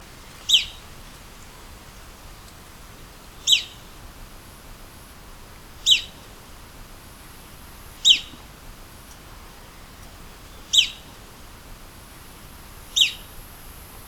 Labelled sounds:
Yellow-throated Spadebill (Platyrinchus flavigularis)
- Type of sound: call
- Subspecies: flavigularis
- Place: Wildsumaco, 5km NW Guagua Sumaco, Napo, Ecuador
- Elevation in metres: 1400
- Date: 2011-10-27 11:00